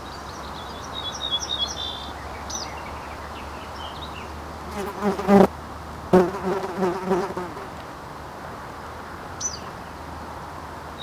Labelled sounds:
Ortolan Bunting (Emberiza hortulana)
- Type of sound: song